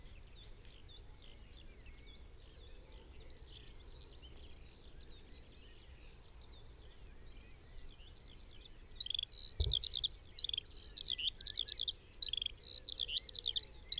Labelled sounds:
Eurasian Skylark (Alauda arvensis)
- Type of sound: song
- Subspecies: arvensis
- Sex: male
- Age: adult
- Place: Ryedale District, (near West Lutton), North Yorkshire, England, United Kingdom
- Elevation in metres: 90
- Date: 2021-05-13 06:52
- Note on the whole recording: Skylark song ... dpa 4060s in a parabolic to MixPre3 ... background noise ... bird singing from post